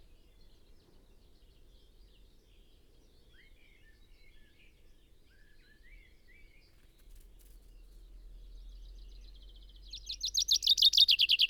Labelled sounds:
Common Chaffinch (Fringilla coelebs)
- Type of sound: song